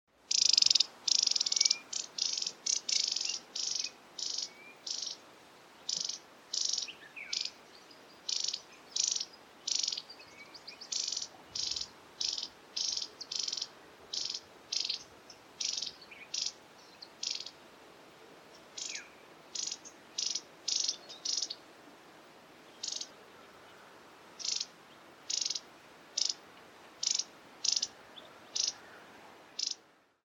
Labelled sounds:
Long-billed Crombec (Sylvietta rufescens)
- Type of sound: alarm call
- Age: adult
- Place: Skukuza - Lower Sabie Rd, Kruger National Park, Ehlanzeni District Municipality, Mpumalanga, South Africa
- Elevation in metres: 220
- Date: 1991-08-27 08:00
- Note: A single adult bird giving alarm calls, while moving through riparian thicket vegetation close to the Sabie River. Original analogue recording digitized. Minimal high pass filtering applied; normalized to -9dB